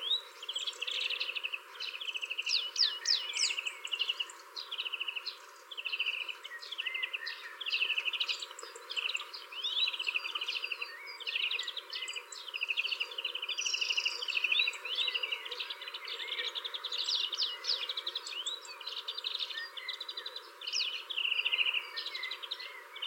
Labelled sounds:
European Greenfinch (Chloris chloris)